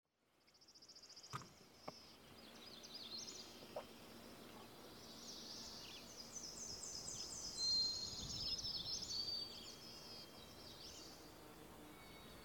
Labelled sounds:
White-throated Sparrow (Zonotrichia albicollis)
- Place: Elm Road Wooded Marsh, Canada
- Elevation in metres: 20
- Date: 2021-06-05 09:37